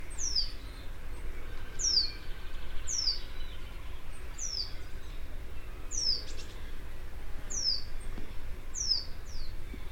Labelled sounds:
Common Reed Bunting (Emberiza schoeniclus)
- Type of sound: call
- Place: Saint-Aybert, Hainaut, Wallonia, France
- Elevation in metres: 20
- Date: 2020-06-03 11:00